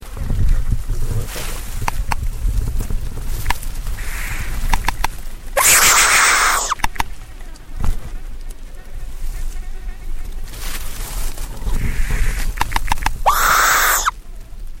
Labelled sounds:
Short-eared Owl (Asio flammeus)
- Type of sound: song
- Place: Cristalina, Goiás - Ribeirão Cristal., Brazil
- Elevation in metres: 990
- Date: 2010-03-08 19:00